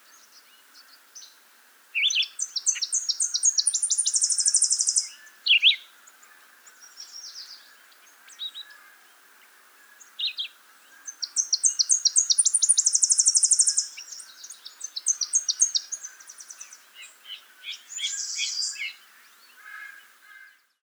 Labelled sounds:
Philadelphia Vireo (Vireo philadelphicus)